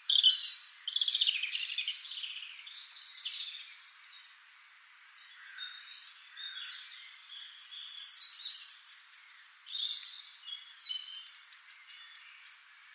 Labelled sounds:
European Robin (Erithacus rubecula)